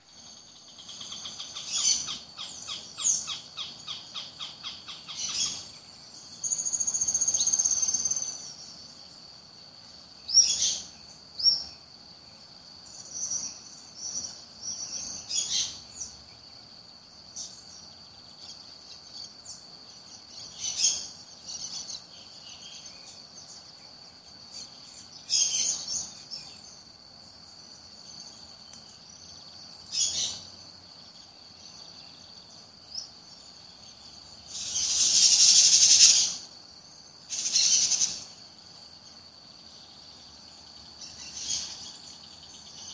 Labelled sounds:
Planalto Foliage-gleaner (Syndactyla dimidiata)
- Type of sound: song
- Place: Uberlândia, Minas Gerais, Brazil
- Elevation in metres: 850
- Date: 2017-02-04 08:30
- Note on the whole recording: All timings original. Gallery forest, Uberabinha River limiting one side of my home backyard. All timings original. No filter used. Treated mildly for noise reduction. Noisy off notes fragments replaced by nearby samples. Normalized